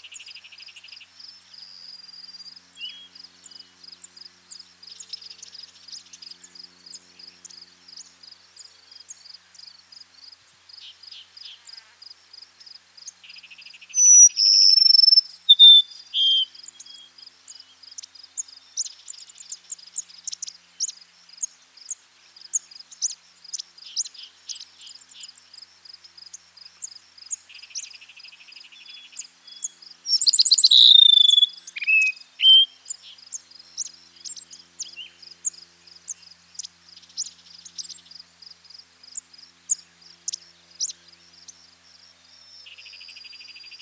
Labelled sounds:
Cassin's Sparrow (Peucaea cassinii)
- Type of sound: song